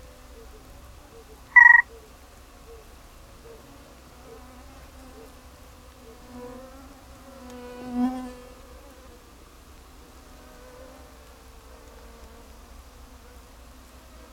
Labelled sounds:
Swinhoe's Rail (Coturnicops exquisitus)
- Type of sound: song